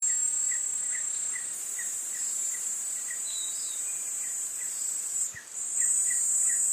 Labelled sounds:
Southern White-fringed Antwren (Formicivora grisea)
- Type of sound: call
- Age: adult
- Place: ESEC de Murici, Murici-AL, Alagoas, Brazil
- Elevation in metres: 600
- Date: 2022-01-12 10:22